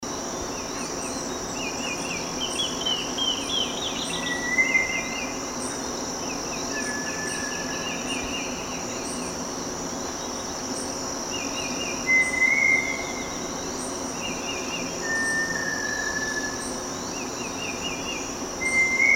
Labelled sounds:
Little Tinamou (Crypturellus soui)
- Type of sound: call
- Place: La Laguna Trail, Gamboa, Panama
- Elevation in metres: 60
- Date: 2013-12-29 06:30